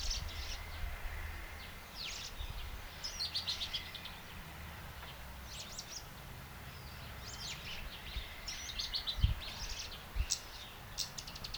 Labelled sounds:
White-backed Mousebird (Colius colius)
- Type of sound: call